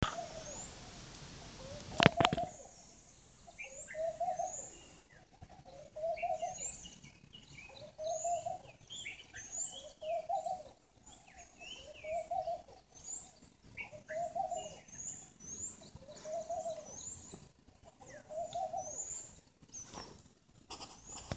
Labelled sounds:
Laughing Dove (Spilopelia senegalensis)
- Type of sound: call
- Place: Mysuru, Mysuru, Karnataka, India
- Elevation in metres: 1000
- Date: 2015-04-06 09:30
- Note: The bird was perched on a tree. The habitat was hilly with dry rocky patches owing to summer